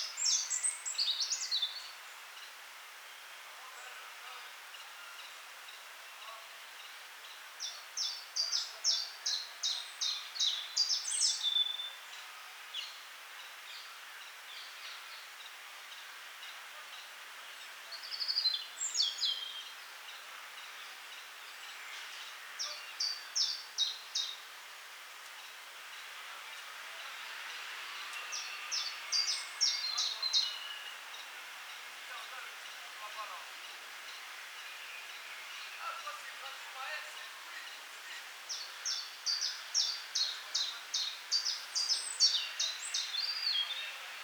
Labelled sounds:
Common Chiffchaff (Phylloscopus collybita)
- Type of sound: song